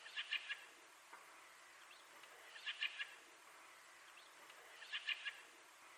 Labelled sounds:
Fieldfare (Turdus pilaris)
- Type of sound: call
- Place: Brederolaan, Eindhoven, Noord-Brabant, Netherlands
- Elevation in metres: 20
- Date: 2017-01-31 09:47